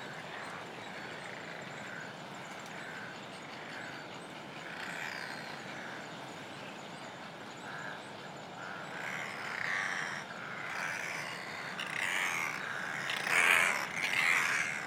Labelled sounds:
Brown Noddy (Anous stolidus)
- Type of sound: nocturnal flight call